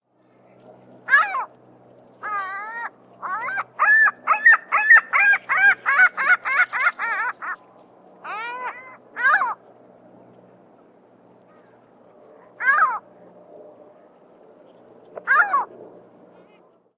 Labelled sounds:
Ring-billed Gull (Larus delawarensis)
- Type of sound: call
- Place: Powderhorn Park, Minneapolis, Hennepin, Minnesota, United States
- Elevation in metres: 250
- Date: 2011-04-05 13:47
- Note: Squabbling over winter-killed fish on the lake ice. Some background noise from an airplane